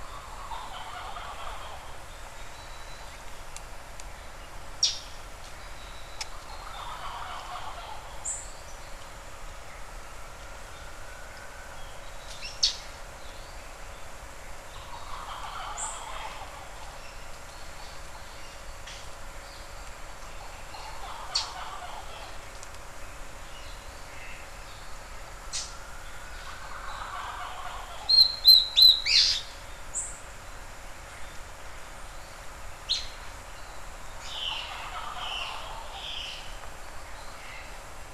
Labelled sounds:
Ochre-rumped Antbird (Drymophila ochropyga)